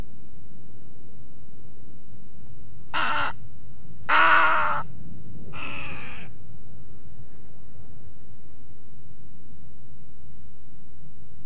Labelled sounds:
Little Egret (Egretta garzetta)
- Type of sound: flight call
- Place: Carne, Wexford, County Wexford, Ireland
- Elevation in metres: 0
- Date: 2022-11-22 07:30